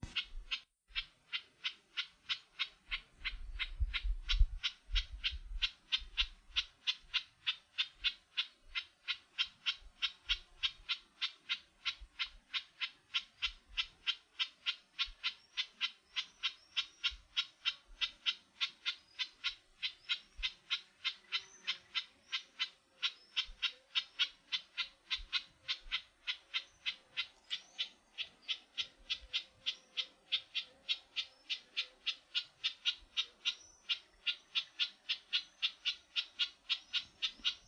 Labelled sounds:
Garden Warbler (Sylvia borin)
- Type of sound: alarm call
- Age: adult
- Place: Uppsala, Uppsala län, Sweden
- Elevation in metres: 10
- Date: 2021-07-24 09:00